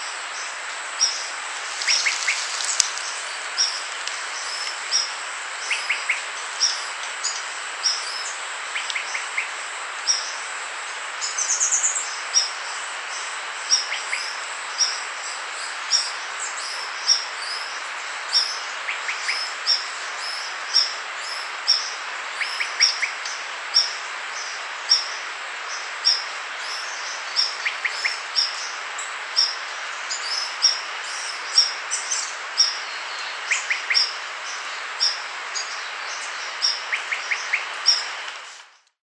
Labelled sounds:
Whiskered Wren (Pheugopedius mystacalis)
- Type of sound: call